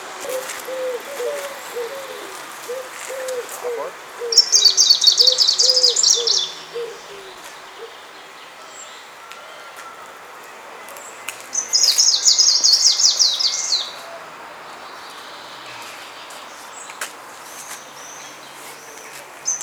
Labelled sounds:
Greenish Warbler (Phylloscopus trochiloides)
- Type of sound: song
- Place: Burgemeester Visserpark (near Alphen aan den Rijn), Alphen aan Den Rijn, Zuid-Holland, Netherlands
- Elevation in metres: 0
- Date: 2011-06-20 10:00